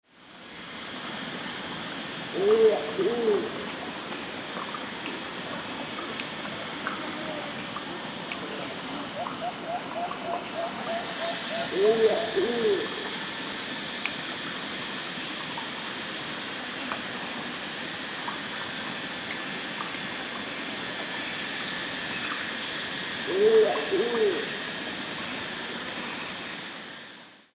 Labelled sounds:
Wompoo Fruit Dove (Ptilinopus magnificus)
- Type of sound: song
- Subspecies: poliurus
- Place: Frieda River Plains, East Sepik Province, Papua New Guinea
- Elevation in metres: 75
- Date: 2009-10-18 13:30